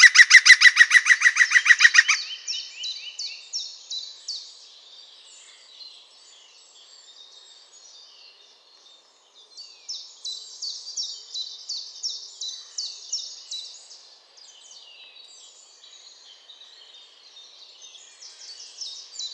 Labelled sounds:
European Green Woodpecker (Picus viridis)
- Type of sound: song